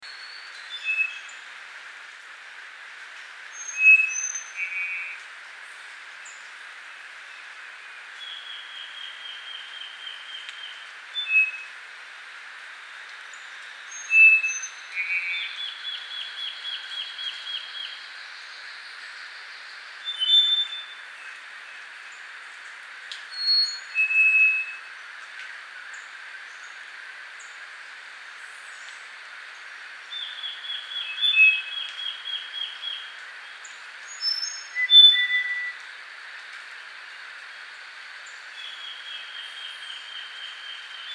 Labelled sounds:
Black-faced Solitaire (Myadestes melanops)
- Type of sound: song
- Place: Tapanti National Park, Provincia de Cartago, Costa Rica
- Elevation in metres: 1500
- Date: 2016-12-06 06:33